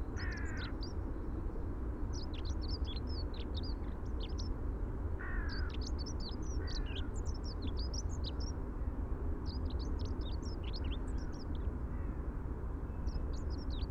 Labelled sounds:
Dunnock (Prunella modularis)